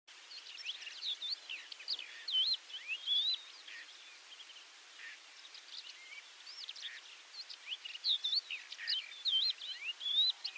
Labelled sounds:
Crested Lark (Galerida cristata)
- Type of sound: call, song
- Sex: male
- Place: brazo del este, sevilla, andalucía, Spain
- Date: 2016-05-20
- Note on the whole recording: Espectacular canto con diversas imitaciones de lavandera blanca, chorlitejo chico, cernícalo vulgar, agachadiza común, aguja colinegra, pardillo común, verderón común, gorrión común, avión común, chorlito dorado, archibebe común, andarríos grande y jilguero. El brazo del este es un complejo mosaico de campos de arroz, canales de irrigación de éstos y valdíos. Los canales de riego acaban llenándose de diferentes tipos de vegetación de humedal y congregan mucha vida. En concreto este audio está realizado en una extensión valdía